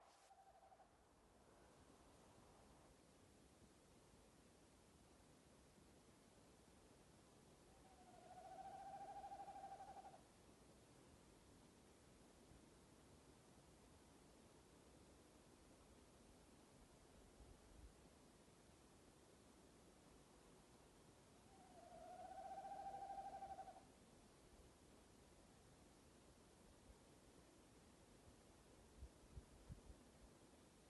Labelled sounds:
Tawny Owl (Strix aluco)
- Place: Attalens, Village (near Attalens), La Veveyse, Fribourg, Switzerland
- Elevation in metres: 800
- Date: 2020-12-09 18:30
- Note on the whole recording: The record has no filters, it was done in a nearby forest mainly of beech, pine and oak